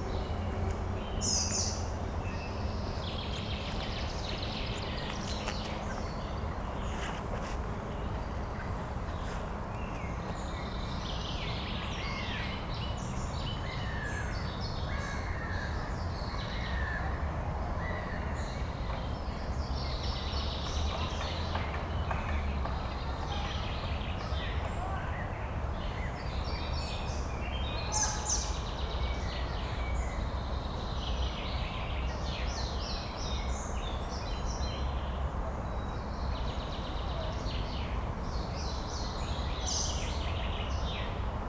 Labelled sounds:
Common Blackbird (Turdus merula)
- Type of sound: call